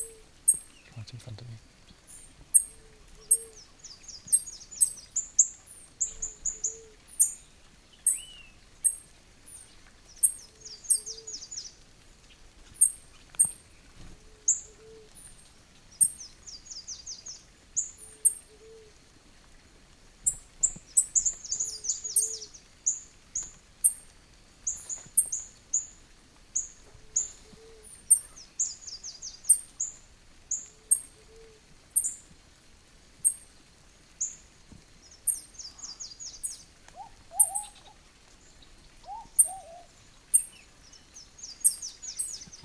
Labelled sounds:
Blue-winged Mountain Tanager (Anisognathus somptuosus)
- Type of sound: Contact calls of small group